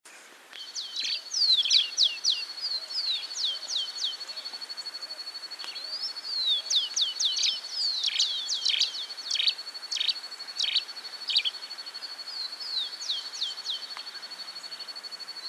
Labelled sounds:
Grey-crested Finch (Lophospingus griseocristatus)
- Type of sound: call, song
- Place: Zona Archeologica Toro Muerto, Saipina, Santa Cruz, Bolivia
- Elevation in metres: 1370
- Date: 2021-02-26 18:30
- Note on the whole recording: DCB 832-6, natural and after play-back